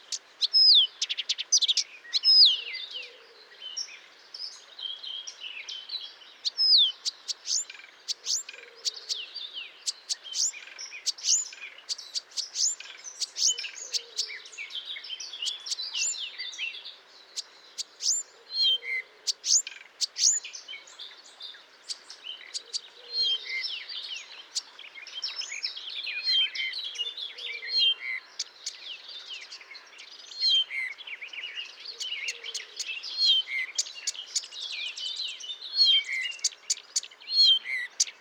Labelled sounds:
Blyth's Reed Warbler (Acrocephalus dumetorum)
- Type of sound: song